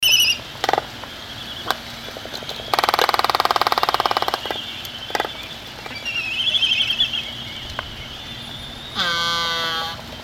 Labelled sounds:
Laysan Albatross (Phoebastria immutabilis)
- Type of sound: call, song
- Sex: female, male
- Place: Sand Island Midway Atoll, United States
- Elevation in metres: 10
- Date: 1997-12-25
- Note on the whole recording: Laysan pair dancing soundscape